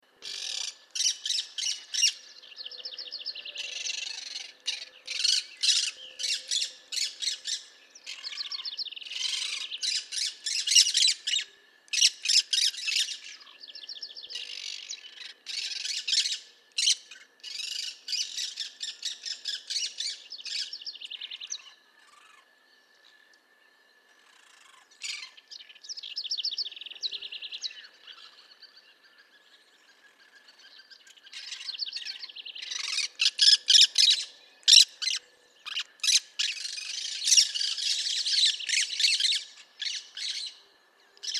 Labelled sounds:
Cliff Parakeet (Myiopsitta luchsi)
- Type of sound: call
- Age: adult
- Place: Reserva Paraba Frente Roja (Armonia), Departamento de Cochabamba, Bolivia
- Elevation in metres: 1500
- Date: 2021-11-21 07:01
- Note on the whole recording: three birds on a large, columnar cactus; interval shortened at 0:43 for two different birds on top of a cactus, taking off at the end; interval shortened at 1:03 for six birds taking off; shortened at 1:25 for a small flock in flight